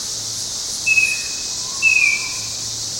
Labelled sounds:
Chestnut-backed Antbird (Poliocrania exsul)
- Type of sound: song
- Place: Corregimiento de Cristóbal, Colon, Colon, Panama
- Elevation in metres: 70
- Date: 2014-07-25 08:30